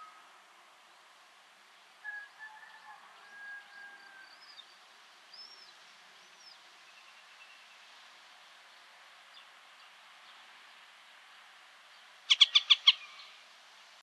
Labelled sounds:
Montagu's Harrier (Circus pygargus)
- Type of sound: alarm call